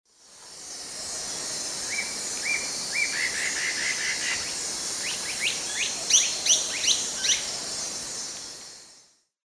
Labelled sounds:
Pearly Antshrike (Megastictus margaritatus)
- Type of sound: call, song
- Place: Pastaza: Kapawi area, left bank Río Pastaza, Ecuador
- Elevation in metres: 250